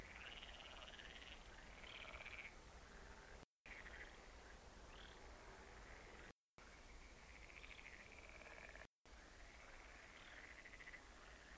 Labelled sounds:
Baillon's Crake (Zapornia pusilla)
- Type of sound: Contact call, call
- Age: adult
- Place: Arrondissement d'Abbeville (near Port-le-Grand), Somme, Hauts-de-France, France
- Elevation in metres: 0
- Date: 2021-05-30 02:00
- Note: A compilation of different calls heared this night from different birds. This call is the "kriiik" described by Taylor & Van Perlo (1998). It is a commonly used contact call between individuals. See also my others records for this call